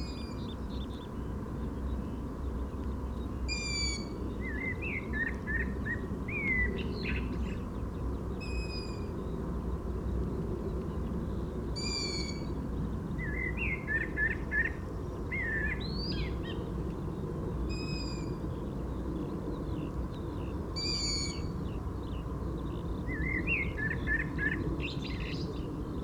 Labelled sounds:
Long-eared Owl (Asio otus)
- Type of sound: begging call